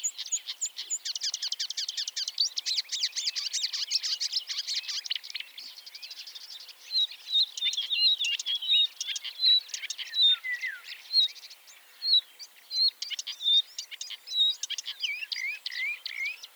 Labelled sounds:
Marsh Warbler (Acrocephalus palustris)